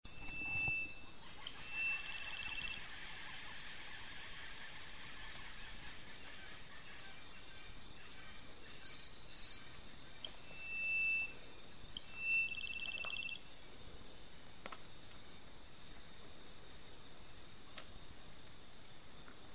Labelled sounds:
Rufous-throated Solitaire (Myadestes genibarbis)
- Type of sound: song
- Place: Baoruco NP, Dominican Republic
- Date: 2000-06-14 00:57